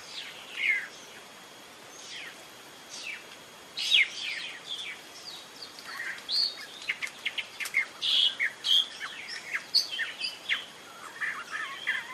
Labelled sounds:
Long-tailed Mockingbird (Mimus longicaudatus)